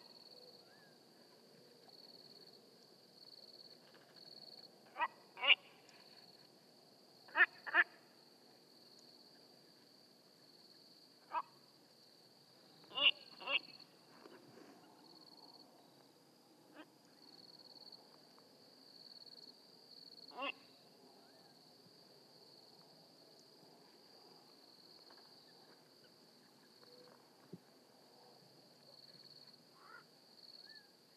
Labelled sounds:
White-faced Ibis (Plegadis chihi)
- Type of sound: call